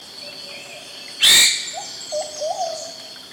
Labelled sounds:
Golden-olive Woodpecker (Colaptes rubiginosus)